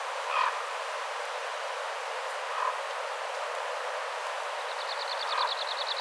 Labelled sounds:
Northern Raven (Corvus corax)
- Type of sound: call
- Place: Baikal Ringing Station, Tankhoy, Irkutsk, Russian Federation
- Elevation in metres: 440
- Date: 2018-06-08 08:48